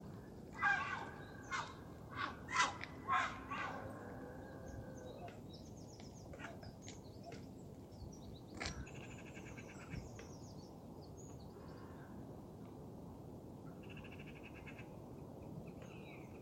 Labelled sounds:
Grey Heron (Ardea cinerea)
- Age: adult
- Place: Stockholm, Stockholm Municipality, Stockholm County, Sweden
- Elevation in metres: 0
- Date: 2023-03-02 08:30
- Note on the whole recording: Some twenty Grey Herons sitting in their nests,giving calls